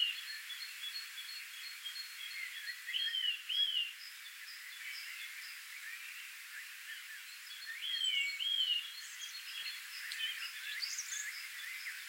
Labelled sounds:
Eurasian Nuthatch (Sitta europaea)
- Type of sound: song